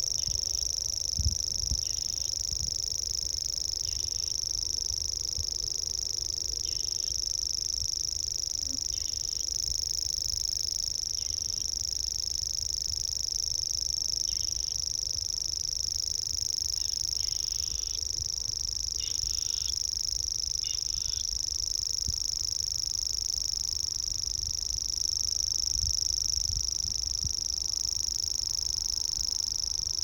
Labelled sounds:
Common Grasshopper Warbler (Locustella naevia)
- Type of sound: song